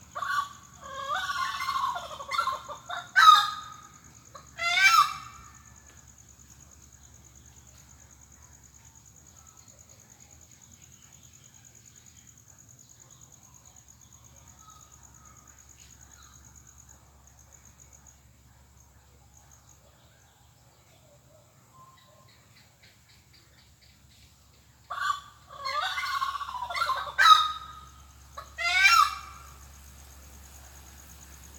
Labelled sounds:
Orange-footed Scrubfowl (Megapodius reinwardt)
- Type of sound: duet